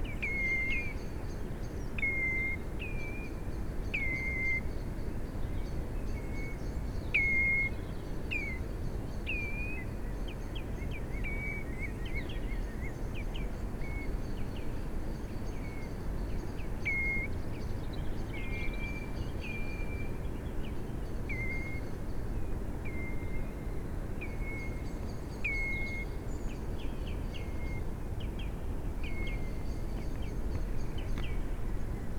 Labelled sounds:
Common Redshank (Tringa totanus)
- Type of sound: call